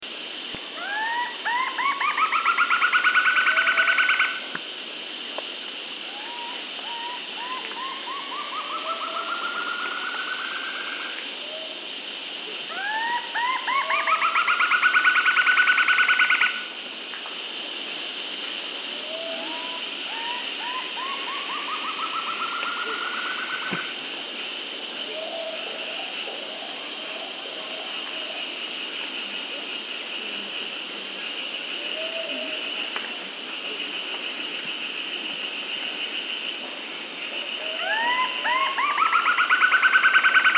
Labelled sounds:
Numfor Paradise Kingfisher (Tanysiptera carolinae)
- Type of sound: song
- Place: Numfor island Indonesia, Indonesia
- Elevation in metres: 50
- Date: 2013-07-17 17:42
- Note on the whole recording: Same pair as on XC167002